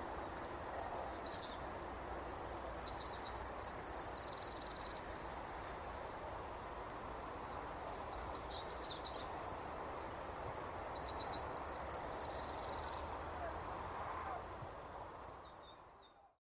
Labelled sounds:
Eurasian Wren (Troglodytes troglodytes)
- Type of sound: song